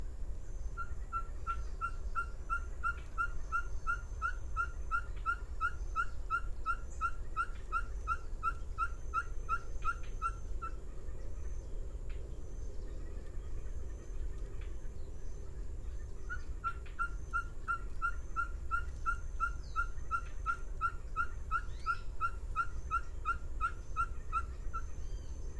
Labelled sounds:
Ferruginous Pygmy Owl (Glaucidium brasilianum)
- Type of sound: song
- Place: Minatitlan, refineria de SAnta Alejandrina, Veracruz, Mexico
- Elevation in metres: 40
- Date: 2013-10-02 10:00